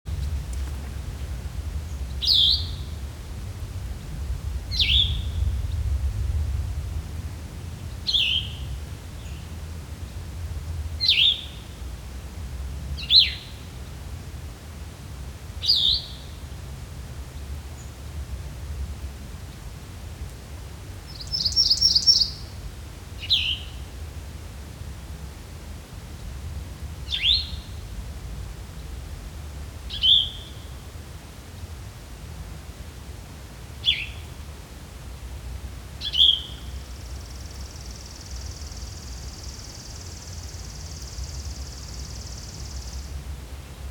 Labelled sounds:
Cassin's Vireo (Vireo cassinii)
- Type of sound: song
- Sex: male
- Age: adult
- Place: Cle Elum, Kittitas County, Washington, United States
- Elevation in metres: 1200
- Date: 2022-06-05 15:03
- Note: Recording normalized to -3dB. Beginning and end trimmed to remove noises by the recordist but otherwise no modifications